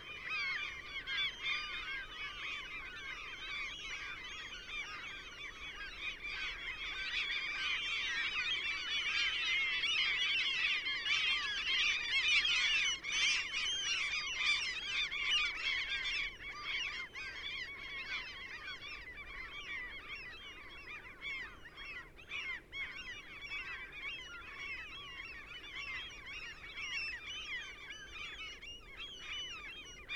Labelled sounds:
Common Gull (Larus canus)
- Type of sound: flight call